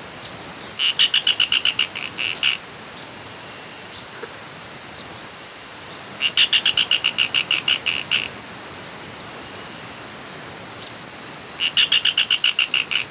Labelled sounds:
White-bellied Spinetail (Mazaria propinqua)
- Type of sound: song